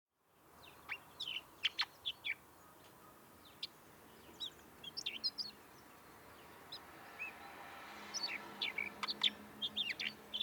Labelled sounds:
Alpine Accentor (Prunella collaris)
- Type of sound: subsong
- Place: Cordes-sur-Ciel, Tarn, Occitanie, France
- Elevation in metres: 280
- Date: 2023-03-09 13:40